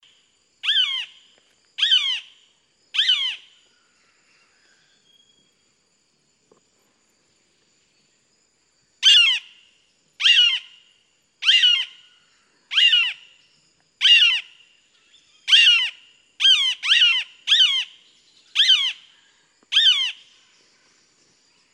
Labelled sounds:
Ridgway's Hawk (Buteo ridgwayi)
- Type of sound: call
- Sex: female, male
- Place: Paraiso Caño Hondo, Hato Mayor, Dominican Republic
- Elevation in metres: 20
- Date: 2016-03-15 16:30
- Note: Female starts at 0:09